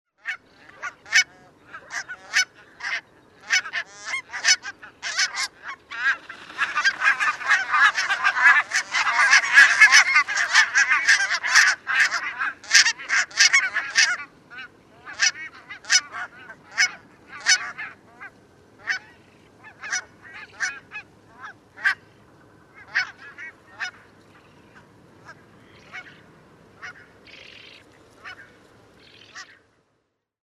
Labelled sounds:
Barnacle Goose (Branta leucopsis)
- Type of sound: call, flight call
- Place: Doelpolder, Doel, Oost-Vlaanderen, Belgium
- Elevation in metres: 0
- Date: 2021-09-02 08:30